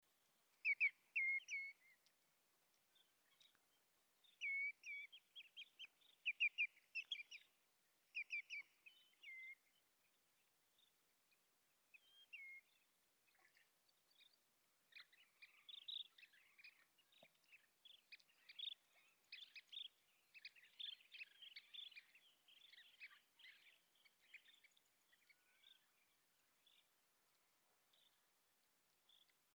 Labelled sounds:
Common Greenshank (Tringa nebularia)
- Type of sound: call
- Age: adult
- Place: Chong Ming Dong Tan NR, China
- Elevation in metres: 0
- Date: 2023-04-06 08:49
- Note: “干叫叫”